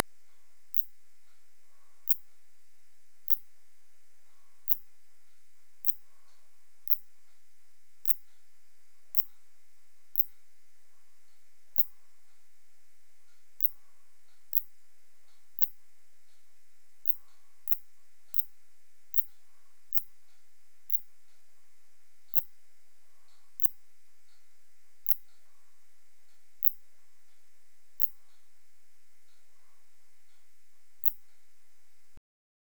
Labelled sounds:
Mediterranean Katydid (Phaneroptera nana)
- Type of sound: ? calling song
- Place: Baden-Württemberg, Heidelberg, 28 vii 2018, coll. Martina Heller, location:, Germany
- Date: 2018-08-01 01:45